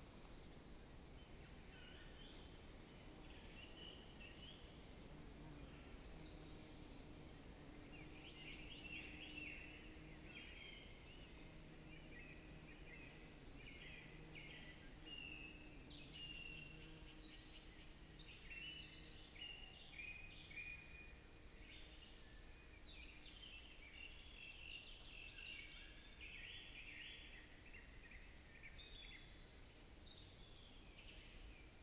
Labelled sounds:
Common Blackbird (Turdus merula)
- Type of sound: evening alarm